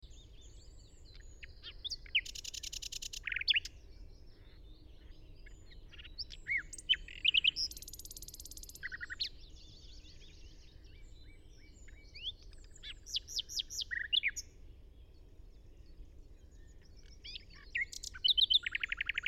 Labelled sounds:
Common Nightingale (Luscinia megarhynchos)
- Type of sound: bird not seen
- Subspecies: megarhynchos
- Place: Dune reserve near Castricum, Noord-Holland, Netherlands
- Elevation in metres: 0
- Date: 2009-04-16 06:09